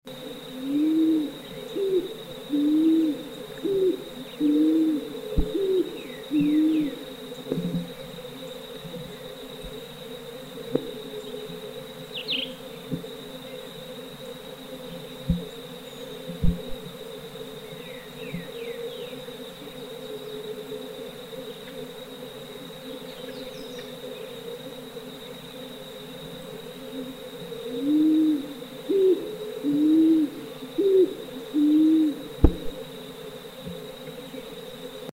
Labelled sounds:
Scaled Pigeon (Patagioenas speciosa)
- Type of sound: song
- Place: Água Clara, Mato Grosso do Sul, Brazil
- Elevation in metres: 320
- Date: 2011-11-18 07:00
- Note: FNJV 29518 - Casa da Floresta